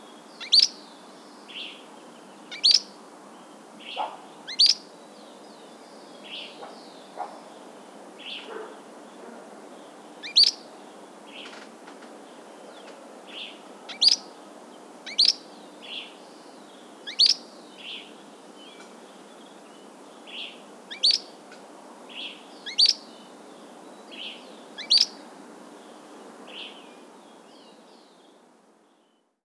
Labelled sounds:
Tufted Tit-Tyrant (Anairetes parulus)
- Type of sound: call